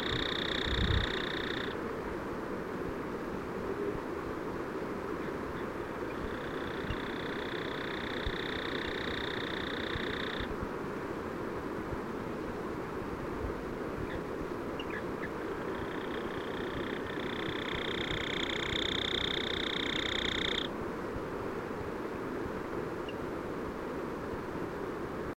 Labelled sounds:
Paramo Tapaculo (Scytalopus opacus)
- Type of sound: song